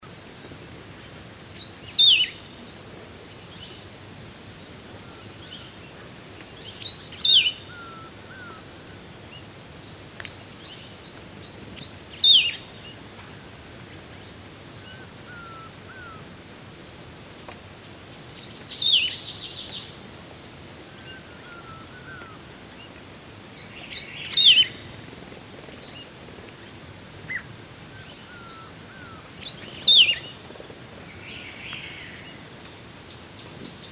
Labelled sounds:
Black-cowled Saltator (Saltator nigriceps)
- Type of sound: song
- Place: Loja: Bosque de Hanne, 2 km WSW Utuana, Ecuador
- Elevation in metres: 2350
- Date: 2003-02-14